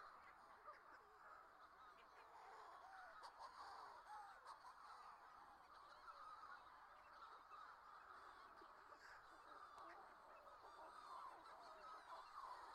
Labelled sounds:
Manx Shearwater (Puffinus puffinus)